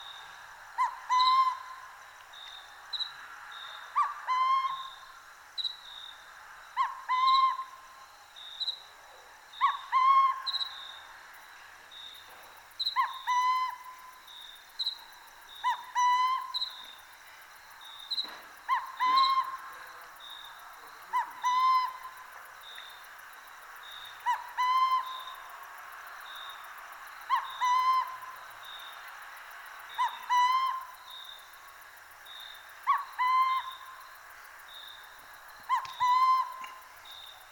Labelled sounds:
Burrowing Owl (Athene cunicularia)
- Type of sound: song
- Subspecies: hypugaea
- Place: Privanzas Los Mochis Ahome, Sinaloa, Mexico
- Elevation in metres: 10
- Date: 2020-03-17 05:30
- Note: wildtronics mono amplified, Tascam DR05 Audacity Normalized - 10db, aufilter